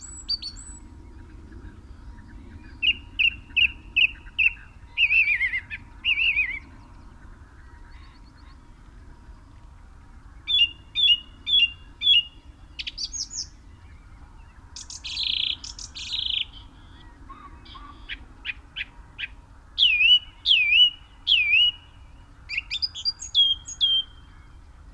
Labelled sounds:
Song Thrush (Turdus philomelos)
- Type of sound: song